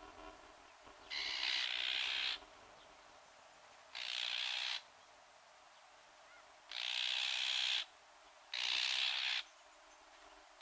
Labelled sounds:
Iberian Magpie (Cyanopica cooki)
- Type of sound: call